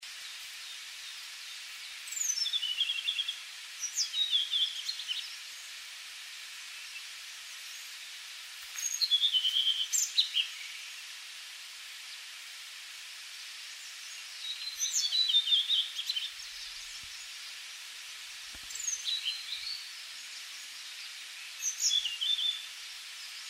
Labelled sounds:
Blue-throated Blue Flycatcher (Cyornis rubeculoides)
- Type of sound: song
- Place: Mandal road, India
- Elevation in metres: 3200
- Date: 2017-04-26 08:30